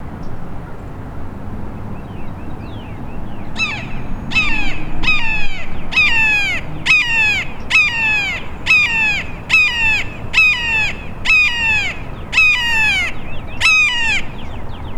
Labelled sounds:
Red-shouldered Hawk (Buteo lineatus)
- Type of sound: call
- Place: Edgewater, Volusia County, Florida, United States
- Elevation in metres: 0
- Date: 2023-02-05 08:30
- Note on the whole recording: Unmodified recording of bird perched on telephone wire less than 5 meters from recordist. Breast facing east. Bill opened with each call. Another replied near end of recording, and this bird flew towards it